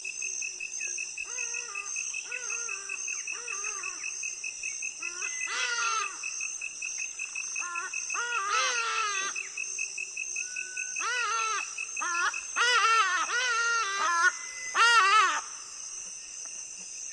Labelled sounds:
Hadada Ibis (Bostrychia hagedash)
- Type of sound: flight call
- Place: Parc National de la Forêt de Taï, Ivory Coast
- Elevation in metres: 130
- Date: 2017-01-16 06:30
- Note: Two birds flying overhead